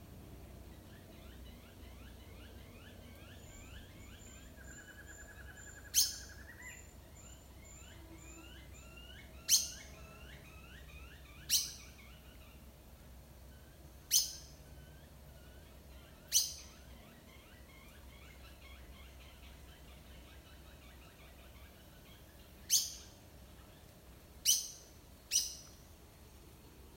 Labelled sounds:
Scaly-throated Leaftosser (Sclerurus guatemalensis)
- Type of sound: call
- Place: Centenario Fragment (Restricted), Panama
- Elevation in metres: 180
- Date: 2021-04-12 09:30
- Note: This bird flushed up to a palm 4 m away from me at chest height and began calling